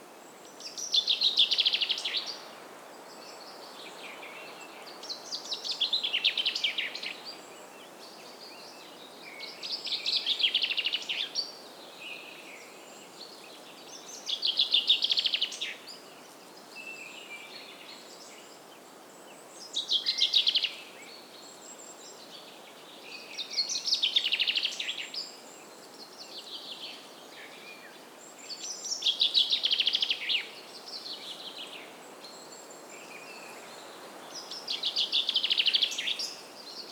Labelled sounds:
Common Chaffinch (Fringilla coelebs)
- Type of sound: song